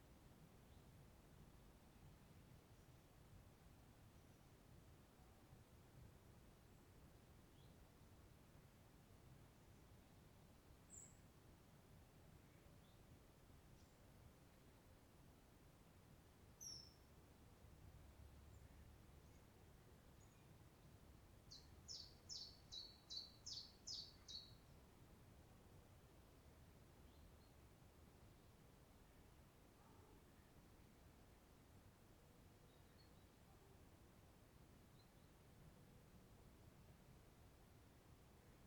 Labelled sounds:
Common Chiffchaff (Phylloscopus collybita)